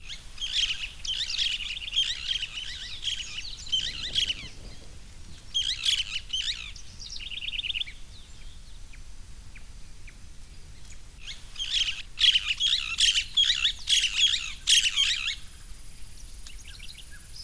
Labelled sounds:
Boat-billed Flycatcher (Megarynchus pitangua)
- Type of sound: call
- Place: Boa Nova dry area, Bahia, Brazil
- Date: 2004-02-04 07:45
- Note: ID certainty 100%. (Archiv. tape 306 side B track 34 seq. A)